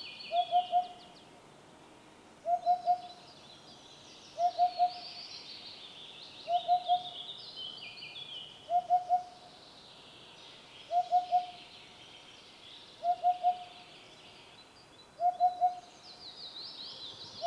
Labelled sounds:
Eurasian Hoopoe (Upupa epops)
- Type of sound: song